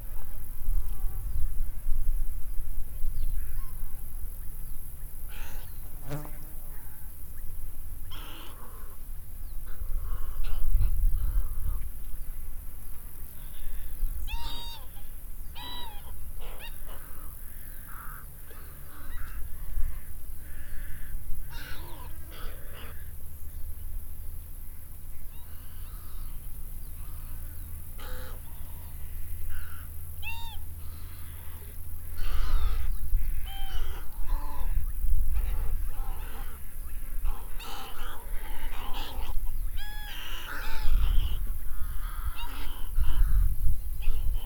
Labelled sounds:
Snowy Egret (Egretta thula)
- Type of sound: call